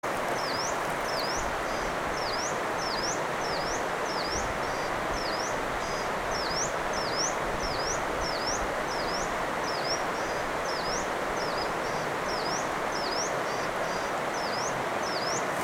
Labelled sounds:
Yellow-browed Warbler (Phylloscopus inornatus)
- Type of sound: alarm call
- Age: adult
- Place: Momskiy Natsional'nyy Ulus, Sakha Republic, Russian Federation
- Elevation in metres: 750
- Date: 2021-07-06 07:00